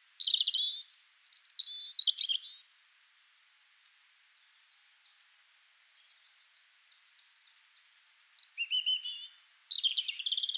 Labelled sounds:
European Robin (Erithacus rubecula)
- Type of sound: song